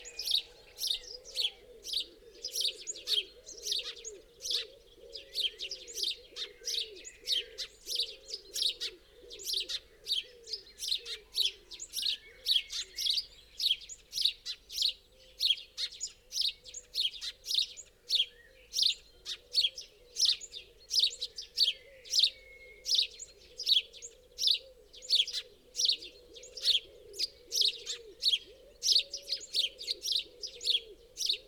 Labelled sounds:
House Sparrow (Passer domesticus)
- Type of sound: call
- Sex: female, male
- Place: Ryedale District (near Helperthorpe), North Yorkshire, England, United Kingdom
- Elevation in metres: 80
- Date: 2013-05-07 04:59
- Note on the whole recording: House sparrow and tree sparrow calls ... not filtered ... parabolic